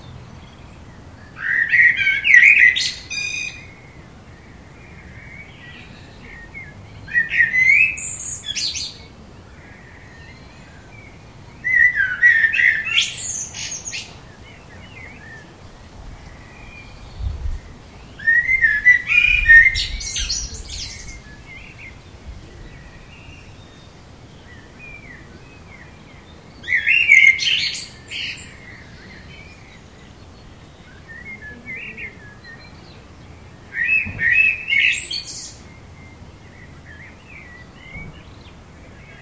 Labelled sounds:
Common Blackbird (Turdus merula)
- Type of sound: song